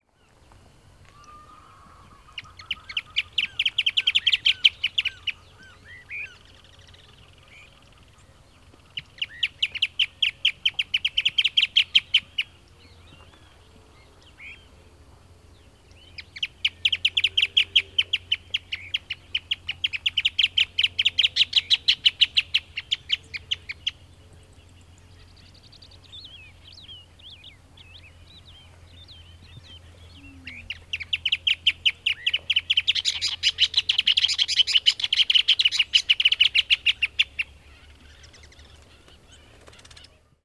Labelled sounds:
Band-tailed Hornero (Furnarius figulus)
- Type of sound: duet, song
- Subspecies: figulus
- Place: Brejo dos Caboclinhos, Corumbataí, São Paulo, Brazil
- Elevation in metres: 600
- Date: 2019-09-01 08:48